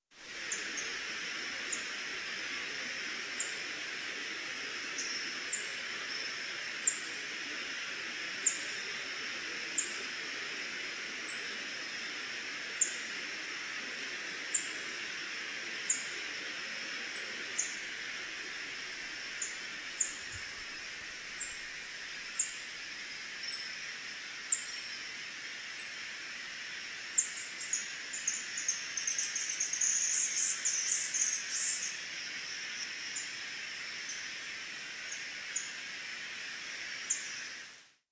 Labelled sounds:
Golden-naped Tanager (Chalcothraupis ruficervix)
- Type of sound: ID certainty 100%. (Archiv. tape 537 side A track 25 seq. A)